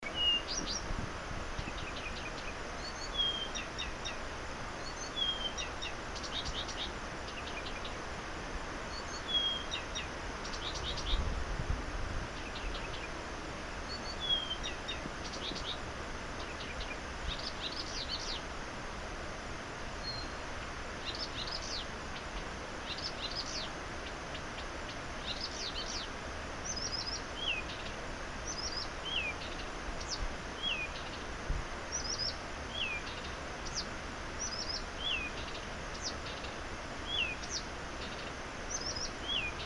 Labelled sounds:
Blyth's Reed Warbler (Acrocephalus dumetorum)
- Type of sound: song
- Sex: male
- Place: Gmina Korsze (near Pomnik), Powiat kętrzyński, Warmińsko-Mazurskie, Poland
- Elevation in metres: 40
- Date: 2021-06-27 00:30
- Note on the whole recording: Same bird as in XC659662